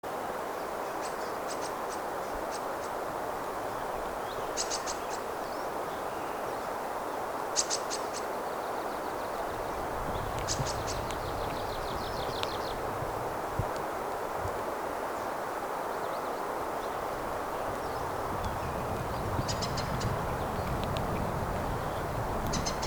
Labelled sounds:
Dusky Thrush (Turdus eunomus)
- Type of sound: call
- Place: Momskiy Natsional'nyy Ulus, Sakha Republic, Russian Federation
- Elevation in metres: 420
- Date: 2021-06-16 22:00